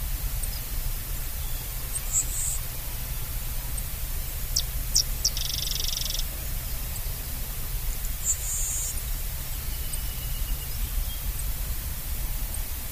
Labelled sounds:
Sedge Wren (Cistothorus stellaris)